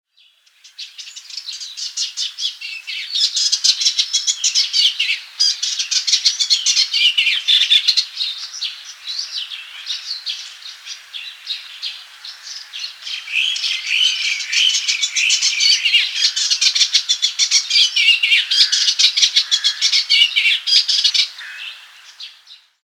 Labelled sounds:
Eastern Olivaceous Warbler (Iduna pallida)
- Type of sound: song
- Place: Khiva, Uzbekistan
- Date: 2006-05-13